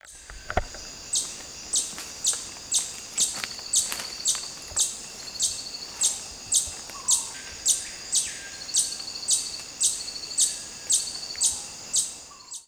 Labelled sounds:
Long-tailed Hermit (Phaethornis superciliosus)
- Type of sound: call
- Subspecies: superciliosus
- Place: Brownsberg Natuurpark, Brokopondo, Suriname
- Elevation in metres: 480
- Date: 2023-03-02 14:00